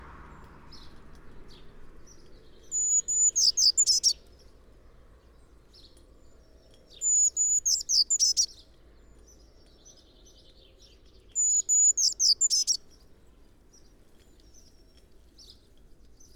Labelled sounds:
Eurasian Blue Tit (Cyanistes caeruleus)
- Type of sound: call, song
- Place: Ryedale District (near Helperthorpe), North Yorkshire, England, United Kingdom
- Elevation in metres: 80
- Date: 2017-04-12 06:05